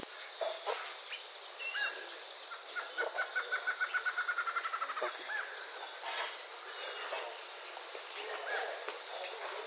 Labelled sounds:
Lined Antshrike (Thamnophilus tenuepunctatus)
- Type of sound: call, song
- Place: Abra Patricia area, Alto Mayo at the Llanteria, San Martin, Peru
- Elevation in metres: 1460
- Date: 2006-09-24 12:00
- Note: Filtered lowest frequences out